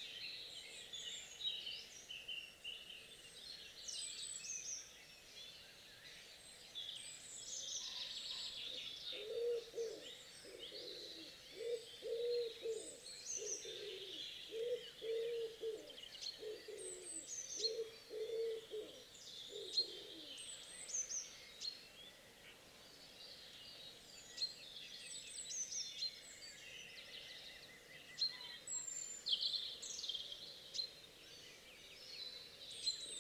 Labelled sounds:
Common Wood Pigeon (Columba palumbus)